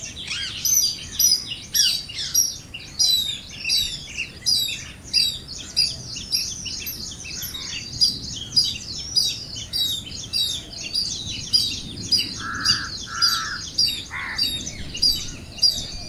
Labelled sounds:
Bronze-winged Jacana (Metopidius indicus)
- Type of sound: call
- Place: IIT Madras, Chennai, Tamil Nadu, India
- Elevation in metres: 10
- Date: 2019-04-06 08:16